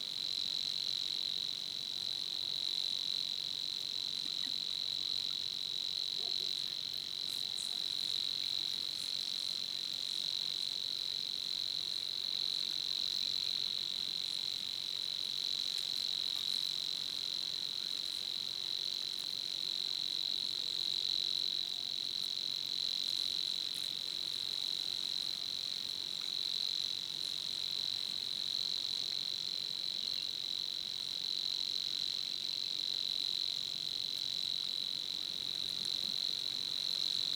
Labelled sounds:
Savi's Warbler (Locustella luscinioides)
- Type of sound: song